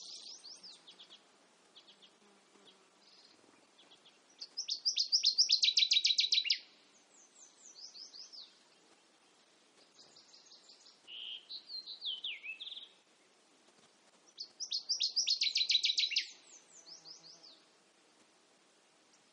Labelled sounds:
Northern Waterthrush (Parkesia noveboracensis)
- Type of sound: song